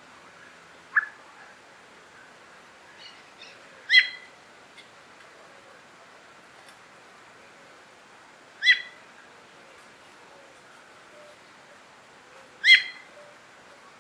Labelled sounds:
Creamy-bellied Thrush (Turdus amaurochalinus)
- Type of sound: call